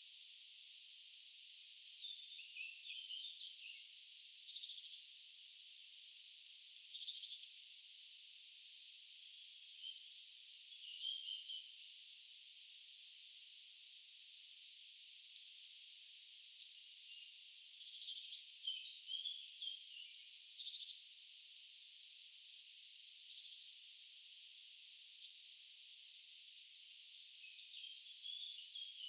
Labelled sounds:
European Robin (Erithacus rubecula)
- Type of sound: call